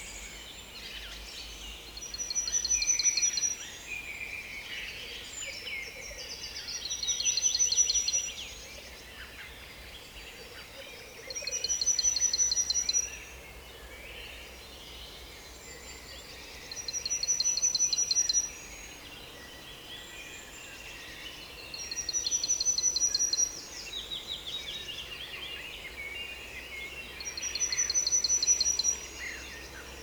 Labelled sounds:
Yellowhammer (Emberiza citrinella)
- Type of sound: song